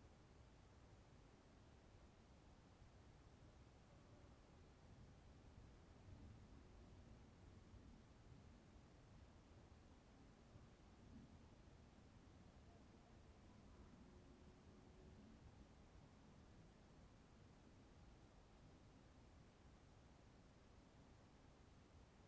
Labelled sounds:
Common Chiffchaff (Phylloscopus collybita)